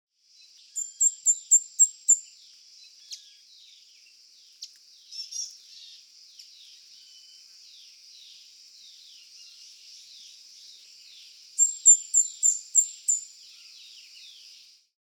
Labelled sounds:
Speckled Piculet (Picumnus innominatus)